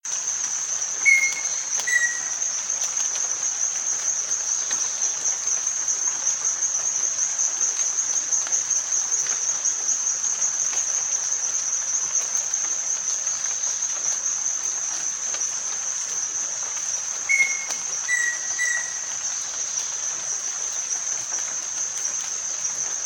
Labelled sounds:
Black-faced Antthrush (Formicarius analis)
- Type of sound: song
- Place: Plantation Road, Panama Province, Panama
- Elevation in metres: 170
- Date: 2020-06-16 08:44
- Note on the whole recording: During a light rain